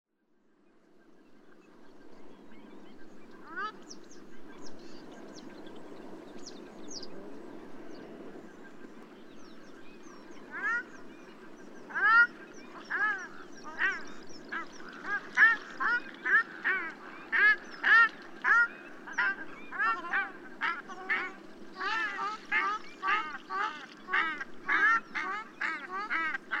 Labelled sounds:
Ruddy Shelduck (Tadorna ferruginea)
- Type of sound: courtship display
- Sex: female, male
- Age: adult
- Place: Nawatalao lake, Kutch, Gujarat, India
- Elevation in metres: 0
- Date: 2007-02-28 17:00
- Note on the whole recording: courtship display of 2-4 birds, very windy